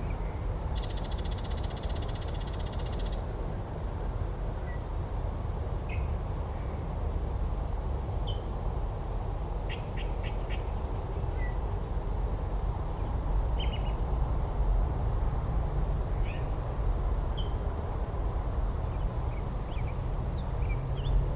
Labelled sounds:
Yellow-breasted Chat (Icteria virens)
- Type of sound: song